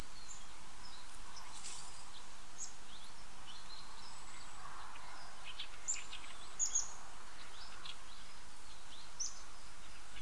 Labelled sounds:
Meadow Pipit (Anthus pratensis)
- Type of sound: flight call
- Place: Miszkowice (near Bukówka), Kamienna Góra County, Lower Silesian Voivodeship, Poland
- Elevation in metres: 550
- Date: 2020-10-10 7:40